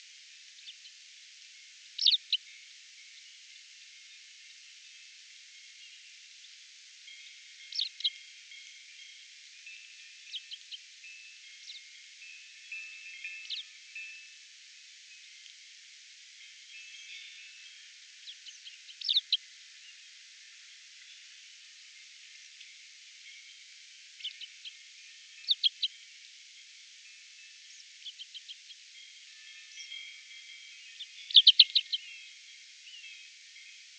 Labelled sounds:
Tawny Pipit (Anthus campestris)
- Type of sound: flight call
- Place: Albussac, Corrèze, Nouvelle-Aquitaine, France
- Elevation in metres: 500
- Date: 2023-08-30 8:42